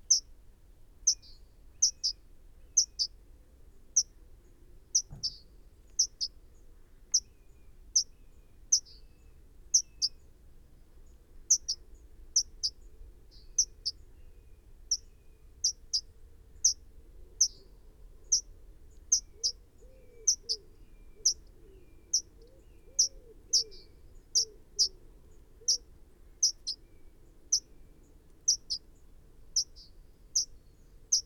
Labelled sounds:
Yellowhammer (Emberiza citrinella)
- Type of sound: call